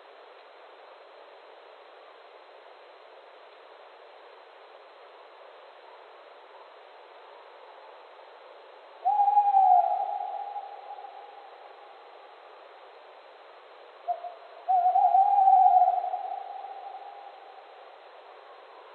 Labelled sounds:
Tawny Owl (Strix aluco)
- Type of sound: song